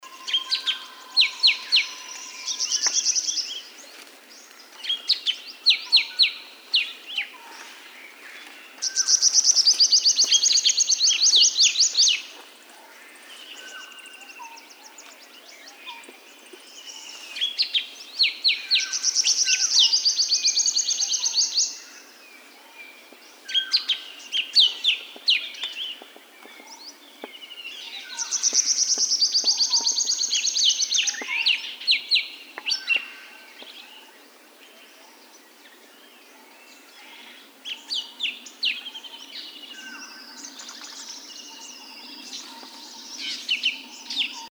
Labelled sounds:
Golden-fronted Leafbird (Chloropsis aurifrons)
- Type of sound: song
- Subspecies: inornata
- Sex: male
- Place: Tmat Boey, Preah Vihear Province, Cambodia
- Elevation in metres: 70
- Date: 2013-03-07 07:00